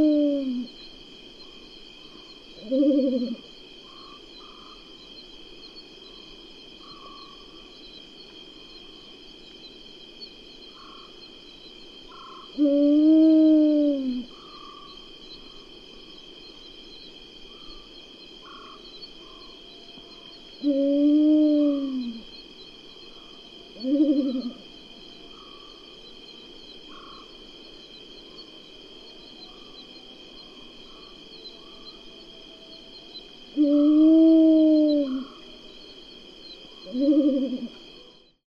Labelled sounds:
Arabian Eagle-Owl (Bubo milesi)
- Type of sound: song